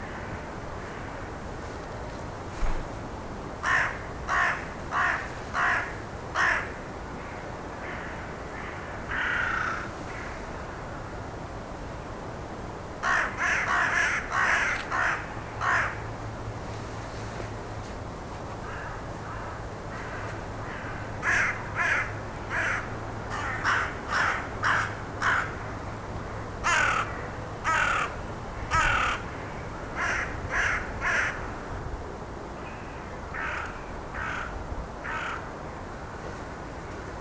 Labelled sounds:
Hooded Crow (Corvus cornix)